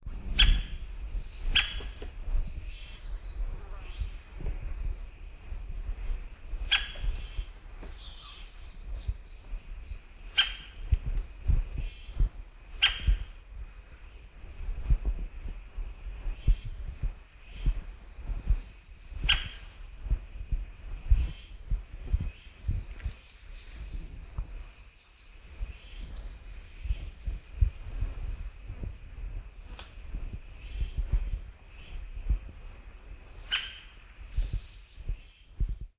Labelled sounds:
White-backed Woodpecker (Dendrocopos leucotos)
- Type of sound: call
- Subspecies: owstoni
- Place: Kinsakubaru, Amami-Oshima, Kagoshima Prefecture, Japan
- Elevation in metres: 320
- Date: 2014-08-30 08:15